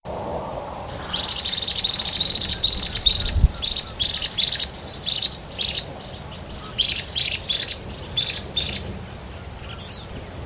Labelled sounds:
Rufous-sided Pygmy Tyrant (Euscarthmus rufomarginatus)
- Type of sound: song
- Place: Alto Araguaia, Mato Grosso, Brazil
- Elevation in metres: 650
- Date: 2013-08-24 11:30